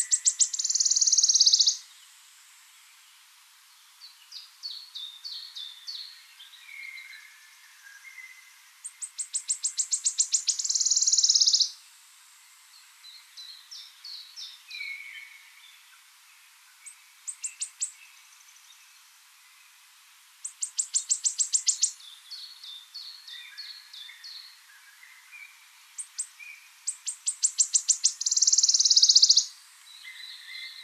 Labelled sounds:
Wood Warbler (Phylloscopus sibilatrix)
- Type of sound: song